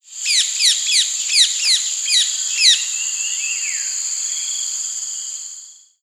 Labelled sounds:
Rose-ringed Parakeet (Psittacula krameri)
- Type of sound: flight call
- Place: Aft W'Lands Rd (near Singapore), Singapore
- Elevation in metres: 20
- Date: 2020-03-21 09:00